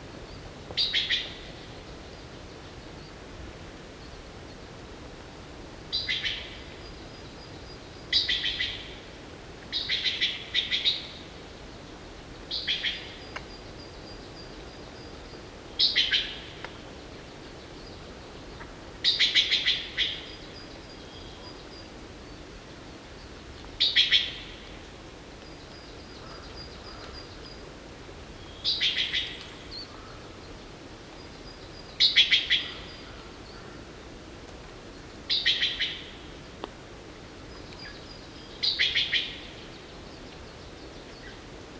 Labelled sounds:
Yellow-billed Blue Magpie (Urocissa flavirostris)
- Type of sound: call